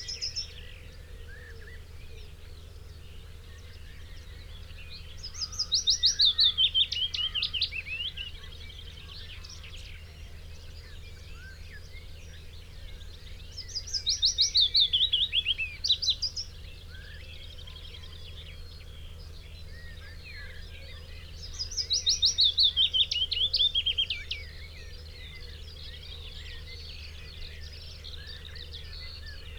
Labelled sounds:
Willow Warbler (Phylloscopus trochilus)
- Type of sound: song